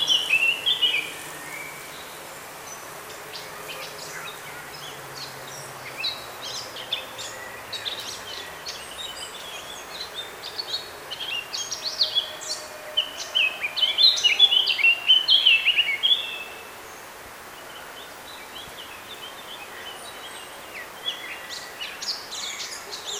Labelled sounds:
Eurasian Blackcap (Sylvia atricapilla)
- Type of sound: song